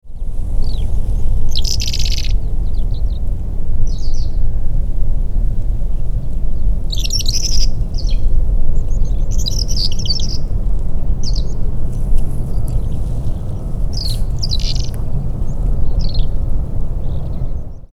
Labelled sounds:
Calandra Lark (Melanocorypha calandra)
- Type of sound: song
- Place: Limouse / RN Coussouls de Crau, France
- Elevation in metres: 23
- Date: 2011-11-23 10:25